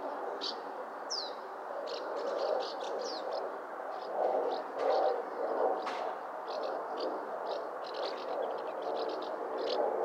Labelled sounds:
Common House Martin (Delichon urbicum)
- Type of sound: flight call